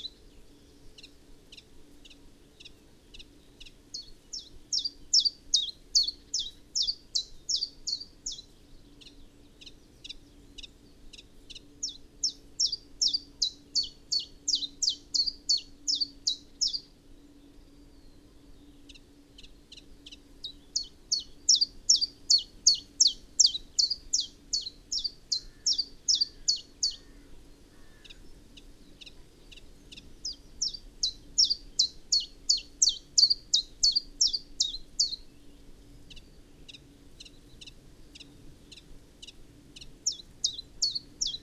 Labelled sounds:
Common Chiffchaff (Phylloscopus collybita)
- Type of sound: song